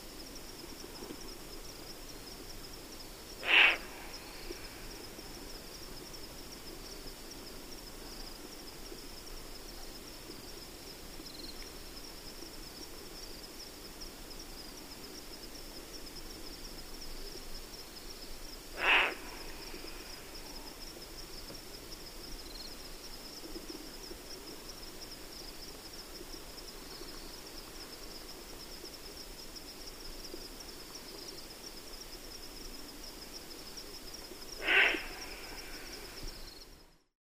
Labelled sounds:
Pharaoh Eagle-Owl (Bubo ascalaphus)
- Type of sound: call